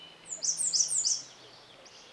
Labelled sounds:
American Redstart (Setophaga ruticilla)
- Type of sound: song
- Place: Domano Park, Canada
- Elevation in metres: 600
- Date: 2022-06-12 06:00